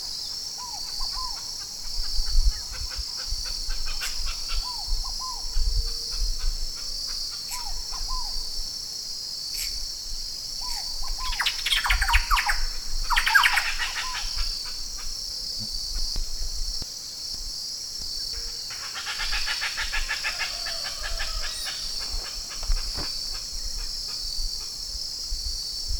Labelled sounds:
Buff-browed Chachalaca (Ortalis superciliaris)
- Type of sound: alarm call
- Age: adult, juvenile
- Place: Estreito, Maranhão Fazenda Monte pio, Brazil
- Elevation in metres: 240
- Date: 2023-07-09 6:09
- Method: in the hand